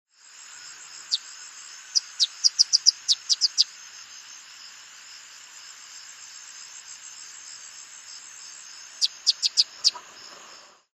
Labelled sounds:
Long-tailed Widowbird (Euplectes progne)
- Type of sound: call
- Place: Dullstroom area, Mpumalanga, South Africa
- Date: 2013-02-14 16:00